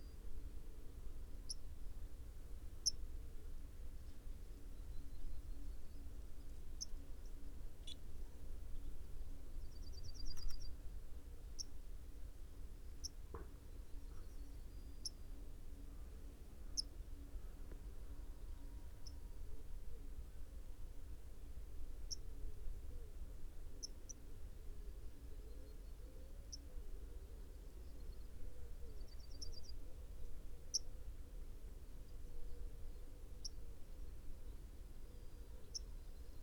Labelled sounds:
Corn Bunting (Emberiza calandra)
- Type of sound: call